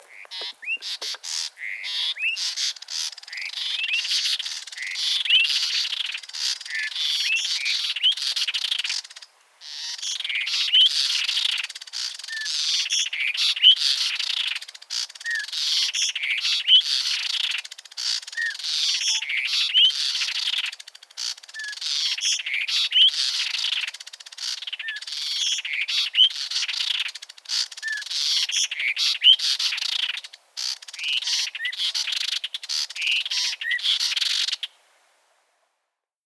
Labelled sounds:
Apolinar's Wren (Cistothorus apolinari)
- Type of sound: song
- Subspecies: hernandezi
- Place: Paramo de Sumapaz, Colombia
- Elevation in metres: 3800
- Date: 2019-04-19 08:00